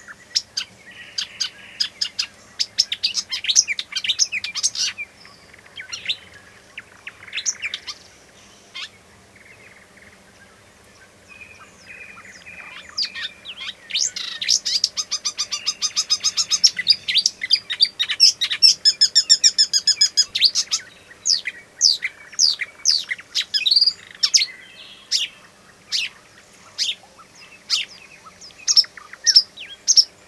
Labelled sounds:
Marsh Warbler (Acrocephalus palustris)
- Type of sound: song